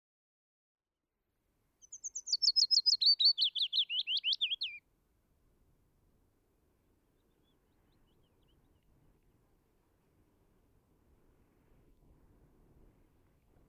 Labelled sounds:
Willow Warbler (Phylloscopus trochilus)
- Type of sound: song
- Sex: male
- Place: Oppdal, Sør-Trøndelag, Norway
- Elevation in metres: 1100
- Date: 2013-06-17 13:30